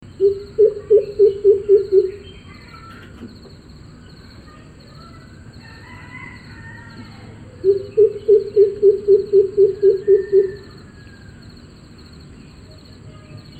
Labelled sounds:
Greater Coucal (Centropus sinensis)
- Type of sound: call, song
- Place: Aldona, North Goa, Goa, India
- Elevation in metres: 0
- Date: 2012-09-12 08:18